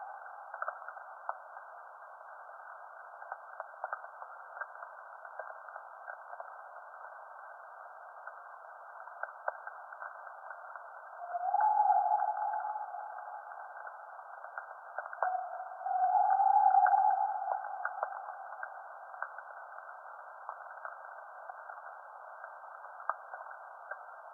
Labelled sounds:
Tawny Owl (Strix aluco)
- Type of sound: song